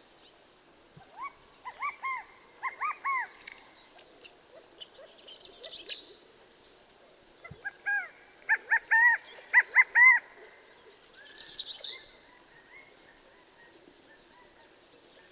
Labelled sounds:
California Quail (Callipepla californica)